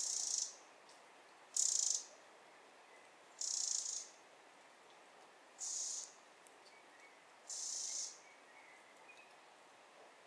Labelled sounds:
Eurasian Wren (Troglodytes troglodytes)
- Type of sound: call